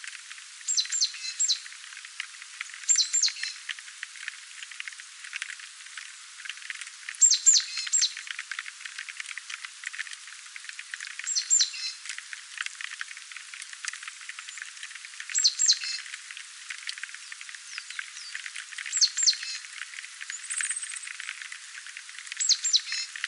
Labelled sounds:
Marsh Tit (Poecile palustris)
- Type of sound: call